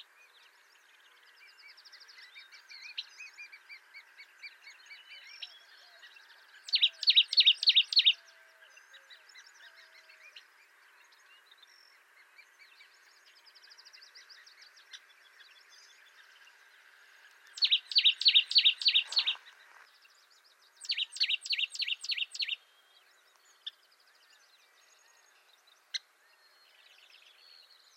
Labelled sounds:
Canyon Towhee (Melozone fusca)
- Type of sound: dawn song